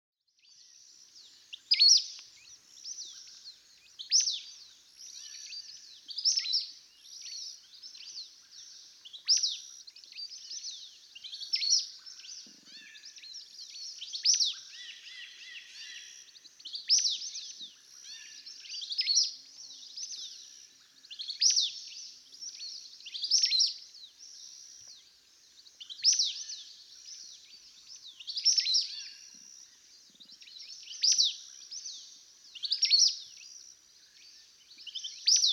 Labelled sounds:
Southern Scrub Flycatcher (Sublegatus modestus)